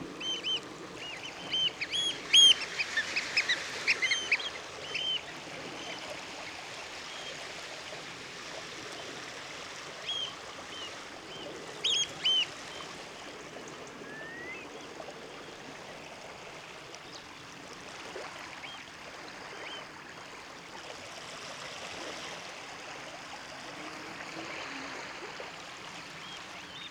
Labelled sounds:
Eurasian Oystercatcher (Haematopus ostralegus)
- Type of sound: flight call
- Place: Saint-Quentin-en-Tourmont, Somme, Hauts-de-France, France
- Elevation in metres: 10
- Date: 2020-10-17 07:30